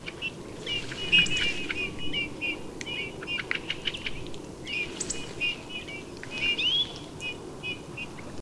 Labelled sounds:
Eurasian Bullfinch (Pyrrhula pyrrhula)
- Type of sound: social call
- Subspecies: pyrrhula
- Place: Sachsendorf, Sachsen, Germany
- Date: 2017-12-17